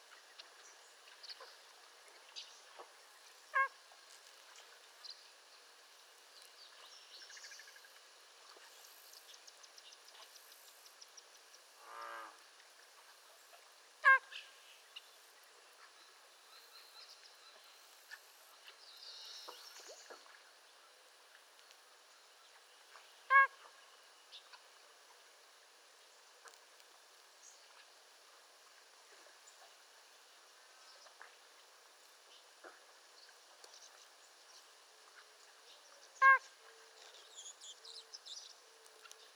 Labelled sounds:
Pied-billed Grebe (Podilymbus podiceps)
- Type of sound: alarm call, call, song
- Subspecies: podiceps
- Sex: male
- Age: adult
- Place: San Bernardino National Wildlife Refuge, Cochise County, Arizona, United States
- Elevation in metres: 1100
- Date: 2022-08-29 12:17
- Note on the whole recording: warning calls from adult to full-sized juvenile, warning call probably about me, then a contact call into a song to unseen mate in the cattails, but bad jet (C); interval shortened at 2:53 for another song